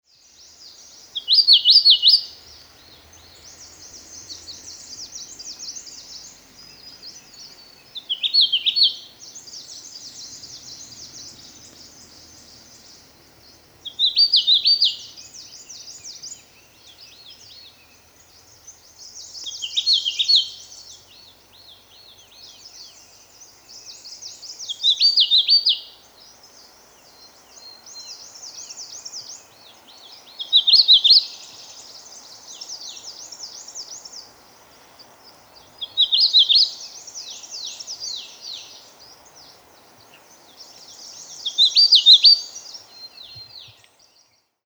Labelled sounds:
Whistler's Warbler (Phylloscopus whistleri)
- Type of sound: song
- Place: Road to Chele La, Paro, Bhutan
- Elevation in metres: 2800
- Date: 2018-06-09 14:30
- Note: In thick forest. Mono. Røde NTG-3/MixPre-3